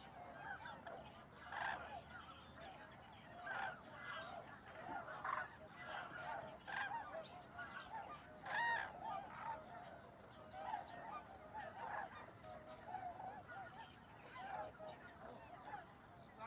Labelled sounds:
Tundra Swan (Cygnus columbianus)
- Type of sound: call